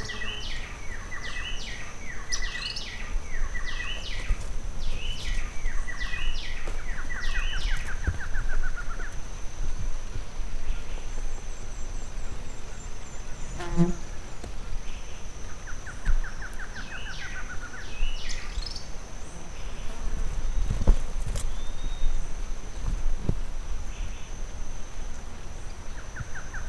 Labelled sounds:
River Tyrannulet (Serpophaga hypoleuca)
- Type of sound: song
- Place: Isla Portenta, Rio Beni, Beni, BO, Bolivia
- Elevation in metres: 150
- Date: 2005-10-23 08:00
- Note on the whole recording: track T250. Habitat: Island. Weather: Hot, humid, sunny. Perch height: 4m. Distance to observer: 15m. Id-ed by: Sight. Sex of main vocalizer: ?. Number vocalizing: 1